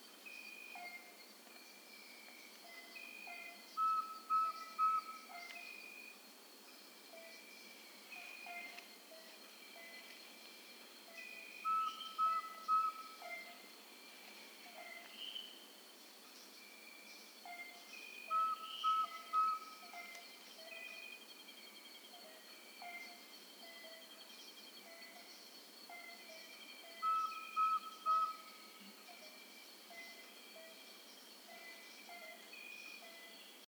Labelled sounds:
East Brazilian Pygmy Owl (Glaucidium minutissimum)
- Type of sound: song